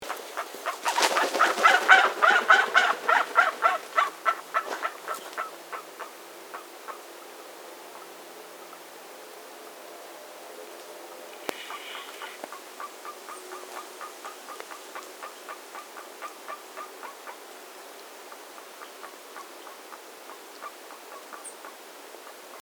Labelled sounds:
Bearded Guan (Penelope barbata)
- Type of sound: call
- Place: Acanama, Loja, Ecuador
- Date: 2007-12-20 11:00
- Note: calls from a bird in a tree as it flushed upon our approach